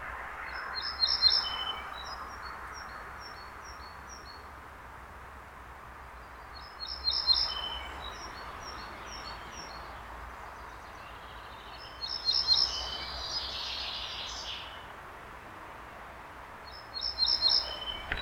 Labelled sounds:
Ortolan Bunting (Emberiza hortulana)
- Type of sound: song
- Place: Zaborówek, gmina Leszno, warszawski zachodni, mazowieckie, Poland
- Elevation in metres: 90
- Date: 2017-05-27 14:00